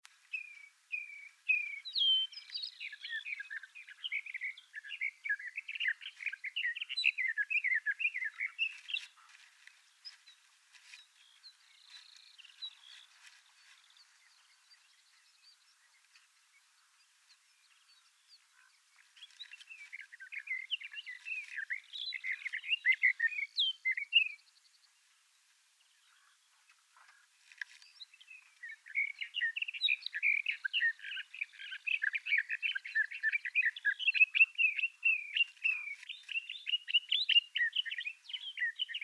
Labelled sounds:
Sage Thrasher (Oreoscoptes montanus)
- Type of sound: song
- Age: adult
- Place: Jakey Valley, White Pine County, Nevada, United States
- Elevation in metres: 1900
- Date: 2018-06-10 05:14
- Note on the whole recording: interval shortened at 0:59 by 25 seconds and at 3:49 by a minute and at 9:17 by about a minute; some wind problems; singing from a fence post and wire; individual no 1 recorded on this date